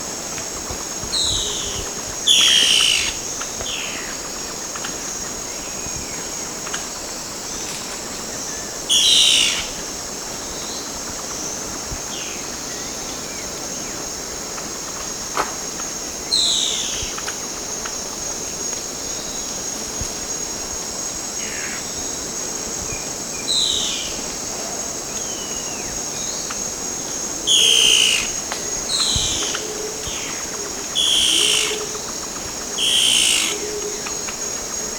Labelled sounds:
Black-spotted Bare-eye (Phlegopsis nigromaculata)
- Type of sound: call